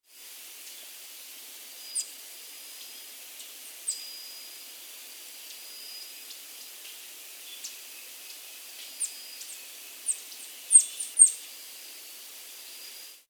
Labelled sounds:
Golden Tanager (Tangara arthus)
- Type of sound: call
- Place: Reserva Las Tangaras, Mindo, Pichincha, Ecuador
- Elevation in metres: 1400
- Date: 2013-12-10 16:26
- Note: Two individuals foraging and calling from canopy. Habitat: primary forest